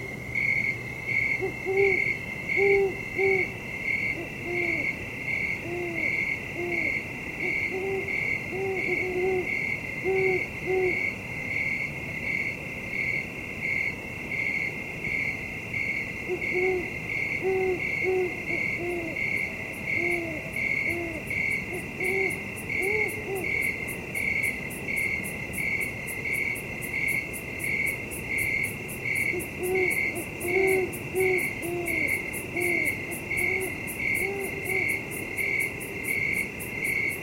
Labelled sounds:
Great Horned Owl (Bubo virginianus)
- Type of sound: call